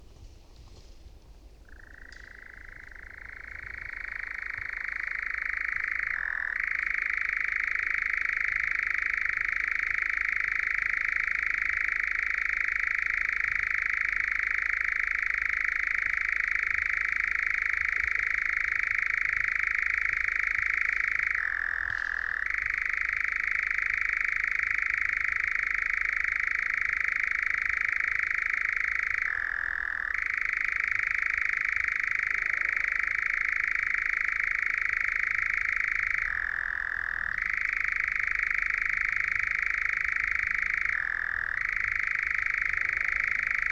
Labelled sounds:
European Nightjar (Caprimulgus europaeus)
- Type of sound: song
- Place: Storskogen, Trögden, Uppland, Sweden
- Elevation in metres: 30
- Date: 2023-06-16 01:05